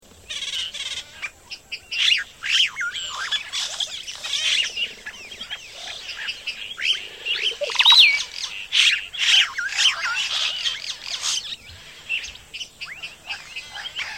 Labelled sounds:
Yellow-rumped Cacique (Cacicus cela)
- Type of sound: vocalizations at the colony
- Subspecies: cela
- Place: Rurrenabaque, Beni, Bolivia
- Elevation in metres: 200
- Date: 1996-09-30 17:49
- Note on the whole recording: Recording was made from under a tall tree with a mixed colony of Oropendolas and Caciques